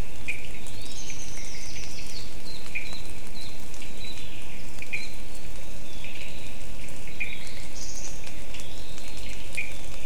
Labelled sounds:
Black-and-orange Flycatcher (Ficedula nigrorufa)
- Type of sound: call